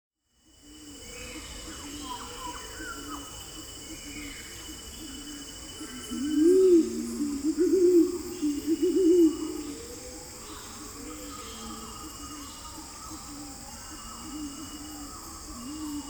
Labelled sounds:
Zoe's Imperial Pigeon (Ducula zoeae)
- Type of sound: song
- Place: near Malagufuk, Klasow Valley, Sorong, Papua Barat, Indonesia
- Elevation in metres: 100
- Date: 2019-08-19 15:30
- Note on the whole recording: Typical rolling song